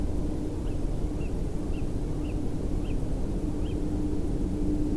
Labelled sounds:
Tawny Owl (Strix aluco)
- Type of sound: call
- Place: Krautsand, Leuchtturmweg (Mitte) (near Drochtersen), Niedersachsen, Germany
- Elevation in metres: 0
- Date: 2022-08-04 03:54
- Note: Deze opname is niet aangepast